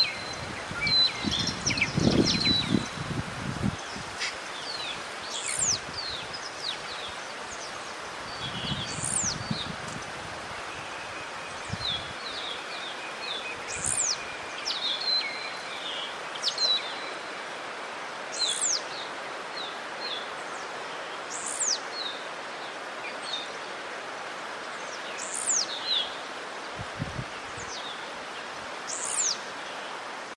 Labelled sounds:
Blue-black Grassquit (Volatinia jacarina)
- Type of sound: song